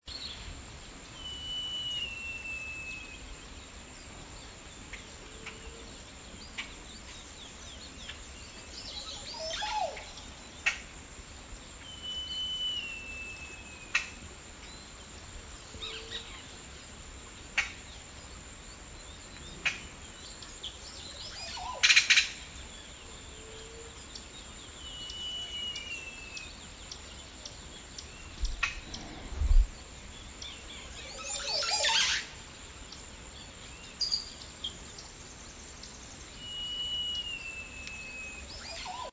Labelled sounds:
Great Jacamar (Jacamerops aureus)
- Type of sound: song
- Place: Hitoy Cerere Biological Reserve, Valle de la Estrella, Limon, Costa Rica
- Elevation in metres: 280
- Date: 2016-04-09 12:30